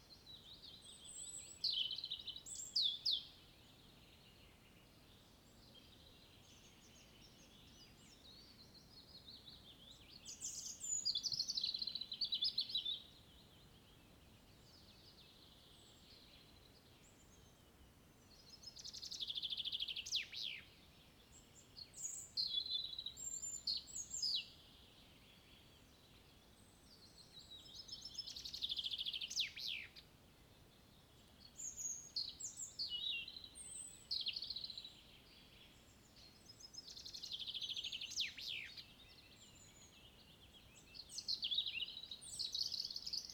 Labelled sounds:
European Robin (Erithacus rubecula)
- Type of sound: song